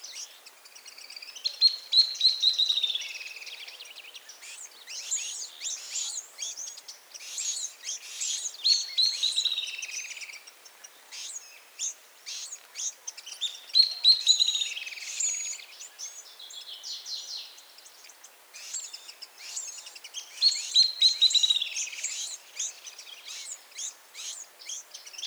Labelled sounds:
Plain-tailed Warbling Finch (Microspingus alticola)
- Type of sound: song